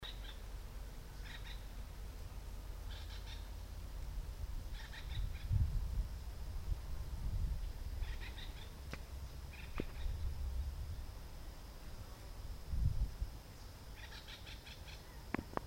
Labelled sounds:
Acorn Woodpecker (Melanerpes formicivorus)
- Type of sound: song
- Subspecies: lineatus
- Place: Carretera hacia Aldea Villa Real, Francisco Morazán, Honduras
- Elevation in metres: 1100
- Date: 2015-11-24 16:00